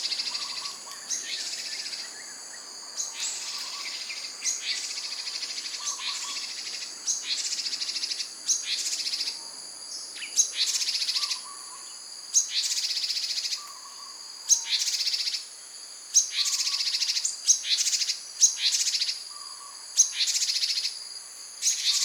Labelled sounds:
Cinereous Tit (Parus cinereus)
- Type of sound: alarm call